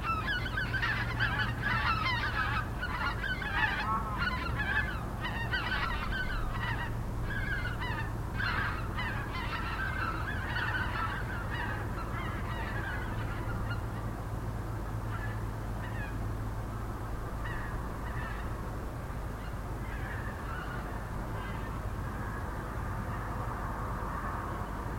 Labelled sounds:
Greater White-fronted Goose (Anser albifrons)
- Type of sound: flight call